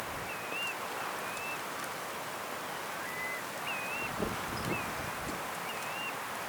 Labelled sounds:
Grey Plover (Pluvialis squatarola)
- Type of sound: call
- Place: Cabanas de Tavira (near Cabanas), Tavira, Faro, Portugal
- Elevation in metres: 0
- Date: 2019-03-29 11:05